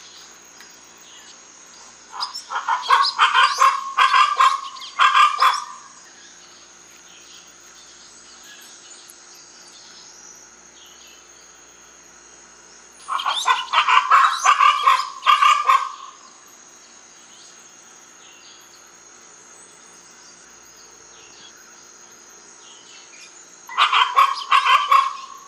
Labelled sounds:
Little Chachalaca (Ortalis motmot)
- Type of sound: song